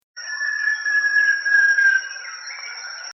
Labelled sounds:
Red-tailed Bristlebill (Bleda syndactylus)
- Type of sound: song
- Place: Semuliki Forest NP, Uganda
- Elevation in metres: 715
- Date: 2010-08-08 08:28